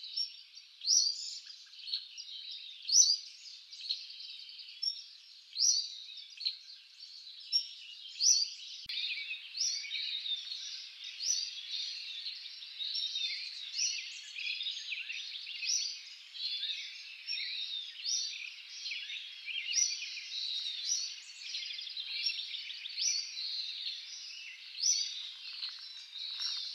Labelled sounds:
Cordilleran Flycatcher (Empidonax occidentalis)
- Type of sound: dawn song